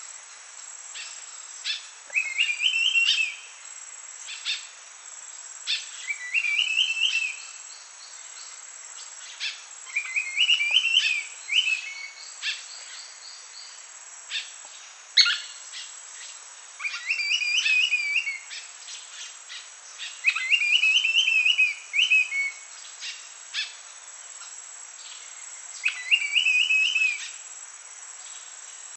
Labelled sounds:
Bright-rumped Attila (Attila spadiceus)
- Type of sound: song